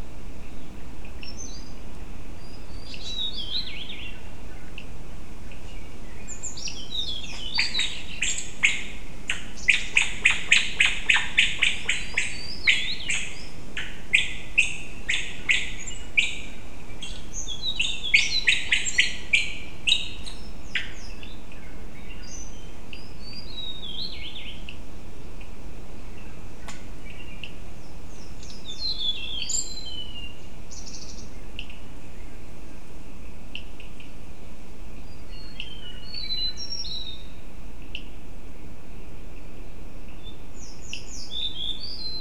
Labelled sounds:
White-bellied Blue Robin (Sholicola albiventris)
- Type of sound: song